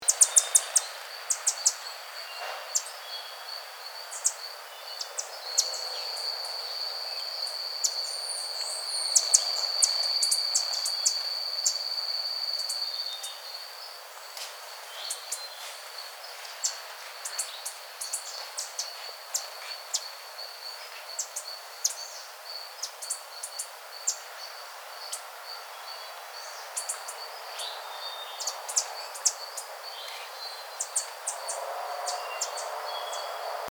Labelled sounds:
Rufous-throated Tanager (Ixothraupis rufigula)
- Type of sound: call
- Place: Buenaventura Reserve, El Oro, Ecuador
- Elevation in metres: 900
- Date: 2007-12-31 08:00